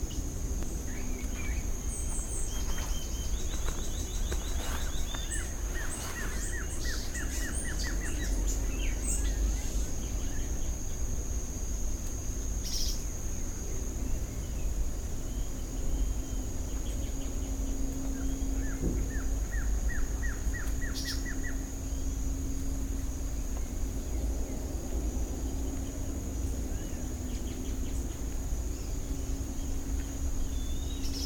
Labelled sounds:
Violaceous Euphonia (Euphonia violacea)
- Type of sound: call
- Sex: female
- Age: adult
- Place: Foz do rio Sucupira, Porto Franco, Maranhão, Brazil
- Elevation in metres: 140
- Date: 2023-07-07 8:43
- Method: in the hand